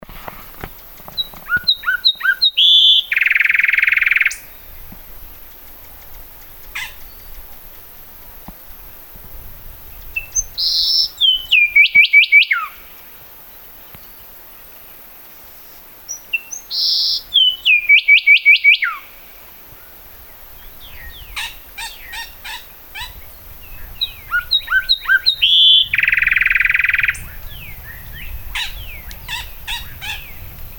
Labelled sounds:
Banded Wren (Thryophilus pleurostictus)
- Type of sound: call, song
- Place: La Paz Department, Honduras
- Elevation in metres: 600
- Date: 2019-08-17 08:00
- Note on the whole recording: Grabado con Olympus LS P4